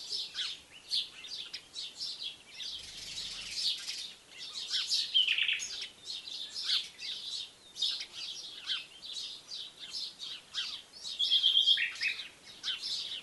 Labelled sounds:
House Sparrow (Passer domesticus)